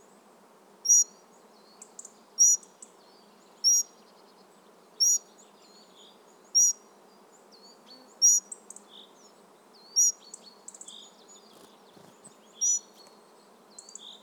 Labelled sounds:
Dunnock (Prunella modularis)
- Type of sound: call